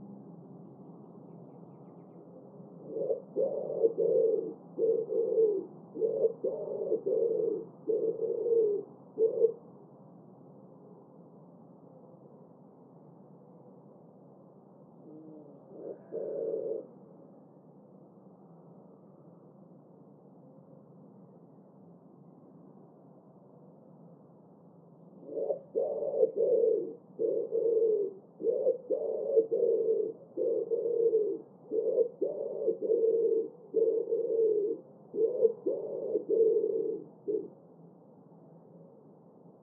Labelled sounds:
Common Wood Pigeon (Columba palumbus)
- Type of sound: song